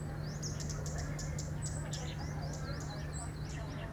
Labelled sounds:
Scarlet-backed Flowerpecker (Dicaeum cruentatum)
- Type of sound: call, flight call
- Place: Luhuitou Park, Sanya, Hainan, China
- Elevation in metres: 90
- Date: 2023-02-13 10:00